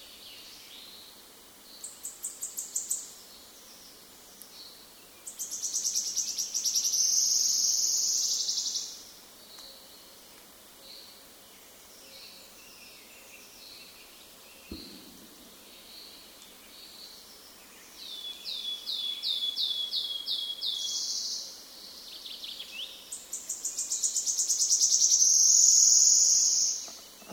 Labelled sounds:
Wood Warbler (Phylloscopus sibilatrix)
- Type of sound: song